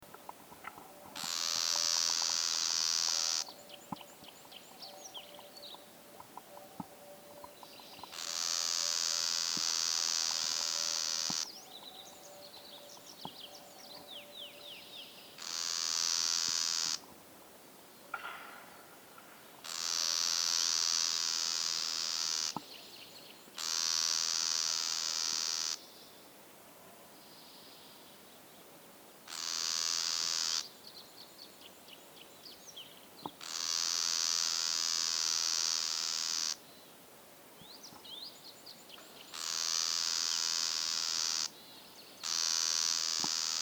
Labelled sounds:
Chinese Bush Warbler (Locustella tacsanowskia)
- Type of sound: song
- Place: Mungunmorit, Töv (not exact location), Mongolia
- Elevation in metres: 1600
- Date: 2017-06-08 06:26